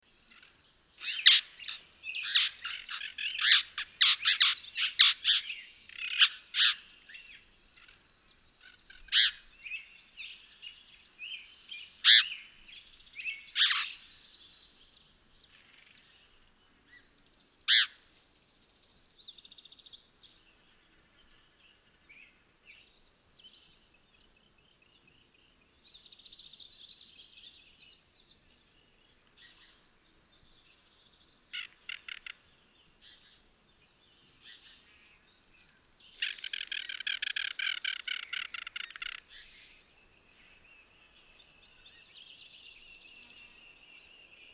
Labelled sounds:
White-throated Flycatcher (Empidonax albigularis)
- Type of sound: call, song
- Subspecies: timidus
- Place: Parque Natural Tecuan, Durango, Mexico
- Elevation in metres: 2500
- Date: 2015-06-04 10:30
- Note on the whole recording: agitated calls and song from the same pair as in XC264173. The call series at the beginning is given by both members immediately after playback, as they both perched near the top of a short pine tree. The twitter call at 0:36 and the songs afterwards given by the male bird, still perched on the pine tree, while the calls given from 0:58 onwards are given by the female perched on a short stalk not far off the ground nearby. Near the end of the cut the female again joins the male and is mostly silent until three final calls at the end of the cut